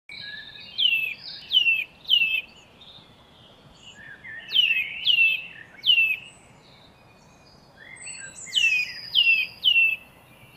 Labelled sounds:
Eurasian Nuthatch (Sitta europaea)
- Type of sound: song
- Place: Königs Wusterhausen, Tiergarten (near Königs Wusterhausen), Brandenburg, Germany
- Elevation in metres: 40
- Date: 2019-03-03 06:38